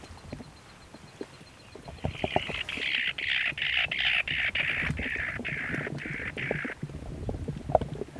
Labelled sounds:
Galapagos Crake (Laterallus spilonota)
- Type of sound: song
- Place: Bellavista, Santa Cruz, Islas Galápagos, Ecuador
- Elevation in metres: 650
- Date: 2022-11-03 10:00